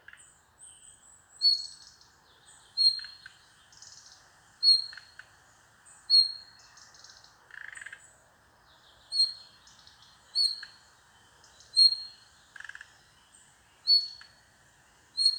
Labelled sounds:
Thrush Nightingale (Luscinia luscinia)
- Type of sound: alarm call